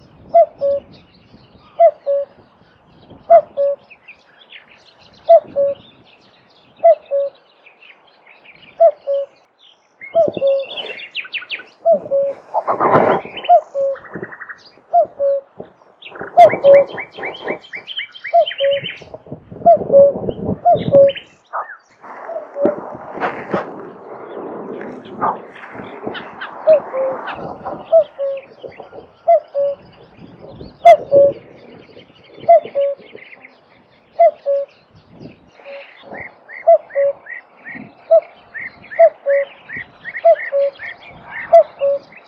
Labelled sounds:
Common Cuckoo (Cuculus canorus)
- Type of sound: call, excitation call, song
- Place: Vauvert, Gard, Languedoc-Roussillon, France
- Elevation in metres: 0
- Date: 2017-05-12 06:30